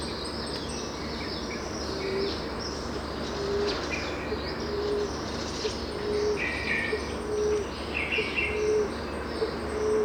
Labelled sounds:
Common Emerald Dove (Chalcophaps indica)
- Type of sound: song